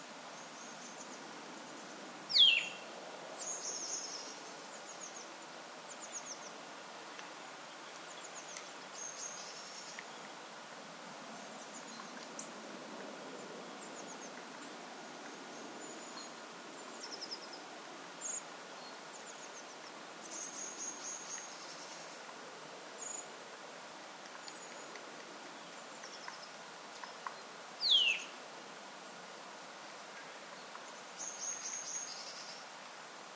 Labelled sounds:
Eurasian Nuthatch (Sitta europaea)